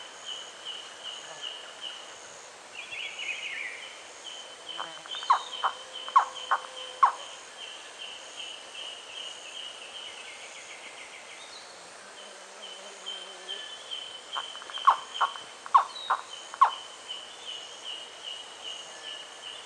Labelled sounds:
Manu Antbird (Cercomacra manu)
- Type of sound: song